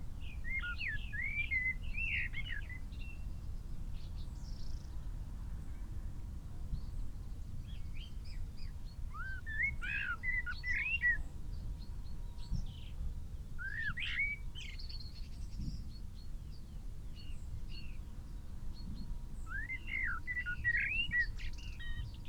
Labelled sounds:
Common Blackbird (Turdus merula)
- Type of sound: song